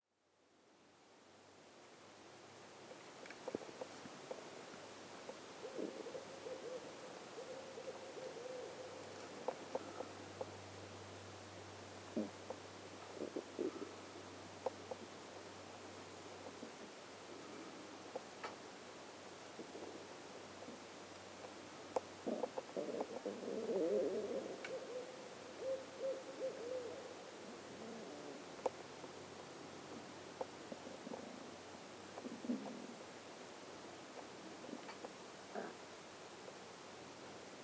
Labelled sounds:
Barred Owl (Strix varia)
- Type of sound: song
- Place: PF 179119 Saint Patrick Road, Prince Edward Island, Canada
- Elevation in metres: 50
- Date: 2022-01-07 06:19
- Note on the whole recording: Faint calls, Normalized in audacity